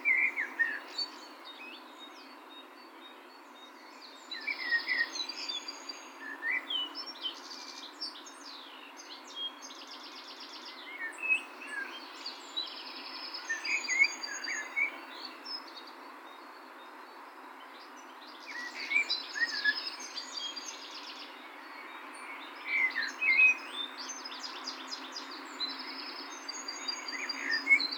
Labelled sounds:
Common Blackbird (Turdus merula)